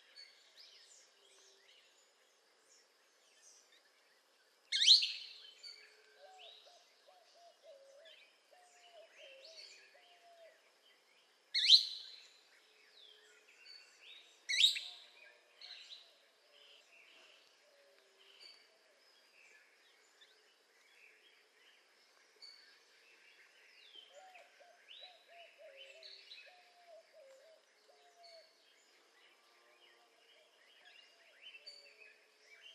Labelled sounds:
Thick-billed Kingbird (Tyrannus crassirostris)
- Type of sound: call